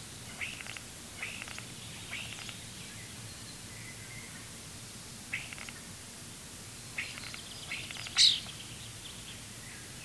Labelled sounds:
Common Starling (Sturnus vulgaris)
- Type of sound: song